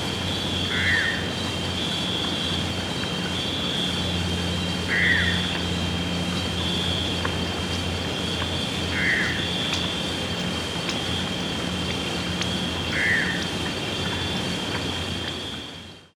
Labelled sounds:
Blackish Nightjar (Nyctipolus nigrescens)
- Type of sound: song